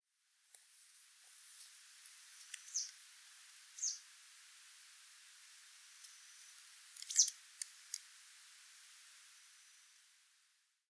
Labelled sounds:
Citrine Wagtail (Motacilla citreola)
- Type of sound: flight call
- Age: adult
- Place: Jandari Lake, Georgia
- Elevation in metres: 300
- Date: 2021-09-19 10:00